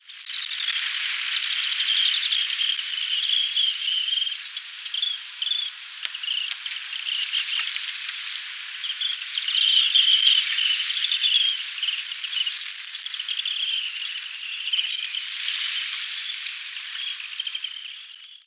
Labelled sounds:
Lesser Sand Plover (Charadrius mongolus)
- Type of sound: call
- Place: Khum Kaoh Kapi, Koh Kong District, Koh Kong Province, Cambodia
- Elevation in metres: 0
- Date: 2018-02-07 10:30